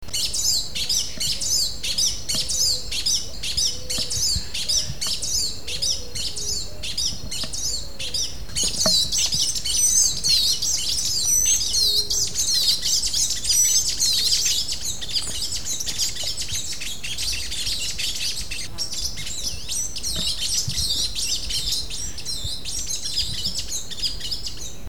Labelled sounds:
Magpie Tanager (Cissopis leverianus)
- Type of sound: call, song
- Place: Parque Estadual Mata dos Godoy, Londrina, Paraná, Brazil
- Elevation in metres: 600
- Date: 2010-08-13 9:36